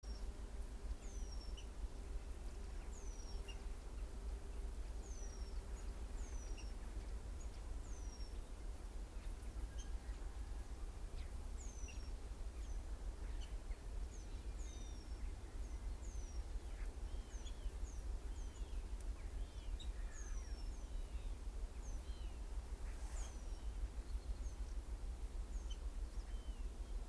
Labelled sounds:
Eurasian Penduline Tit (Remiz pendulinus)
- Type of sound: call
- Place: Novocheboksarsk, gorod Novocheboksarsk, Chuvashia, Russian Federation
- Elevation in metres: 60
- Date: 2013-09-14 12:00